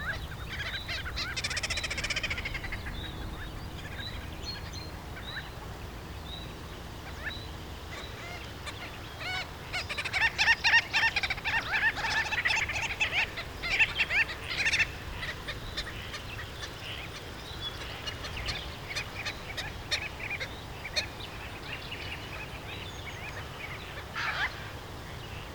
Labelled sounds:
Gull-billed Tern (Gelochelidon nilotica)
- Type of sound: call